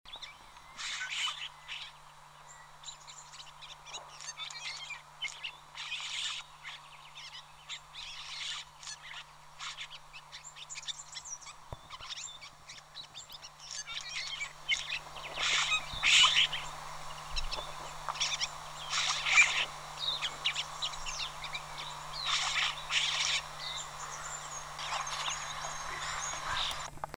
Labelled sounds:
Cape Sugarbird (Promerops cafer)
- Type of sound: song
- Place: Cape Town Botanic Gardens, South Africa
- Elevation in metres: 100